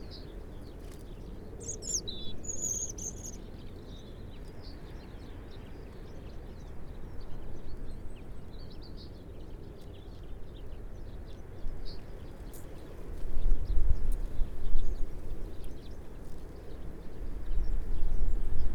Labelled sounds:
European Robin (Erithacus rubecula)
- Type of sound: song